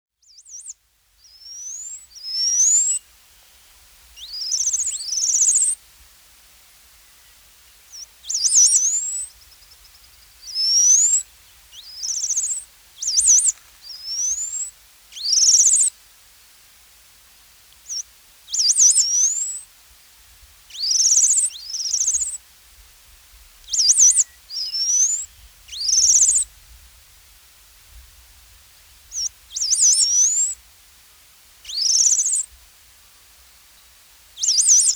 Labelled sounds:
Grey-winged Inca Finch (Incaspiza ortizi)
- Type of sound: song
- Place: Hacienda Limón, west of Balsas, Cajamarca, Peru
- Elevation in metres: 1600
- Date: 2006-07-21 6:30